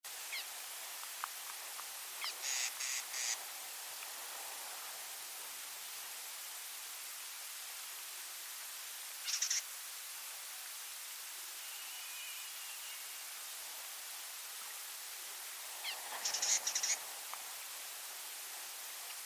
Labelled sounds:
Grey-backed Cisticola (Cisticola subruficapilla)
- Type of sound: call
- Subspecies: subruficapilla
- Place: Aberdeen Plain, Western District, Eastern Cape, South Africa
- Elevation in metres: 480
- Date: 2016-06-05 15:00